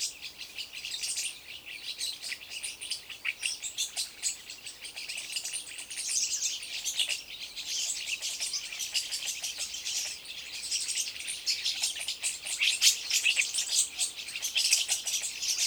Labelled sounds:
Rosy Starling (Pastor roseus)